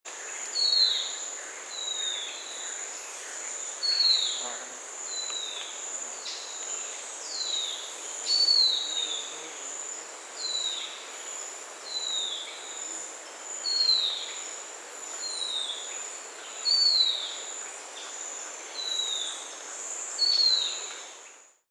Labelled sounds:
White-plumed Antbird (Pithys albifrons)
- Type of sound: song
- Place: Reserva Natural La Isla Escondida, Colombia
- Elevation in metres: 850
- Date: 2020-12-01 10:00